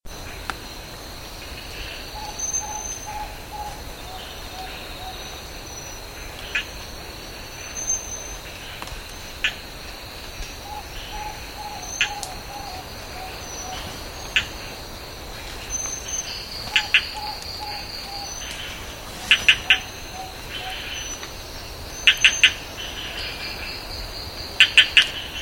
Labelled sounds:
Rainforest Scops Owl (Otus rutilus)
- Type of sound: song
- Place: Maroantsetra, Toamasina, Madagascar
- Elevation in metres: 30
- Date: 2011-07-15 05:30